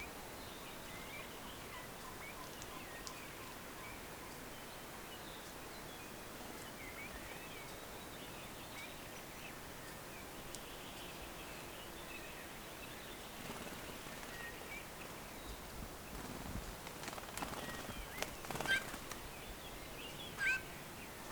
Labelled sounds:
Azores Bullfinch (Pyrrhula murina)